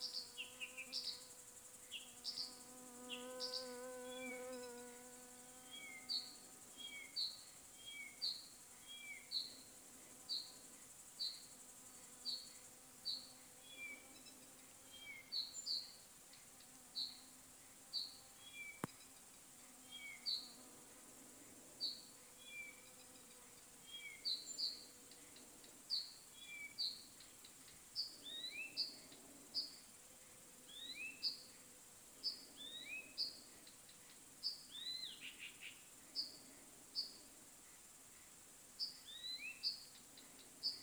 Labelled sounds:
Blyth's Reed Warbler (Acrocephalus dumetorum)
- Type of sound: song